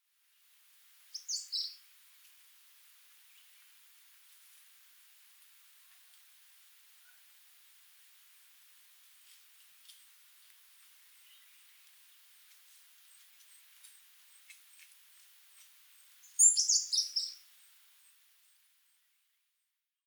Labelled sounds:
Blyth's Leaf Warbler (Phylloscopus reguloides)
- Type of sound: call
- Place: Pha Ngern valley and viewpoint, Vang Vieng, Vientiane Province, Laos
- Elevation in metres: 500
- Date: 2023-01-10 16:00
- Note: Only seen briefly, one of the Blyth's complex ; ID primarily based on sound recording (comments welcome)